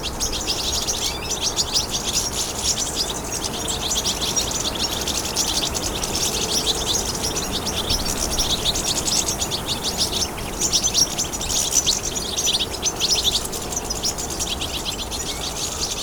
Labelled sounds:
European Goldfinch (Carduelis carduelis)
- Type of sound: call